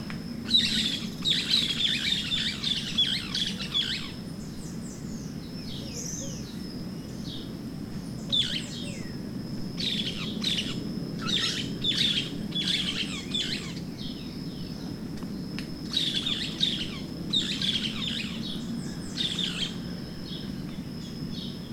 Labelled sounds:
Boat-billed Flycatcher (Megarynchus pitangua)
- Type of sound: call, song
- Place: Puerto Iguazú, Misiones, Argentina
- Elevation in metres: 160
- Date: 2022-12-10 07:03
- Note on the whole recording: Vocalizando en un árbol en la barranca del Río Iguazu (Hito tres Fronteras). Calling in a tree near the Iguazu River (Hito tres Fronteras